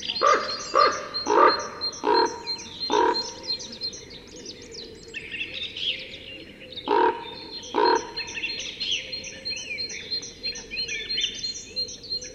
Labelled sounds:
Northern Raven (Corvus corax)